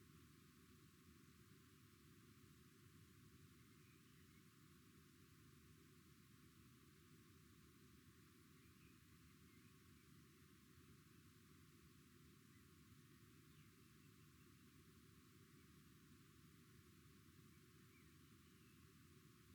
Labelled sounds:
Common Blackbird (Turdus merula)
- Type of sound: dawn song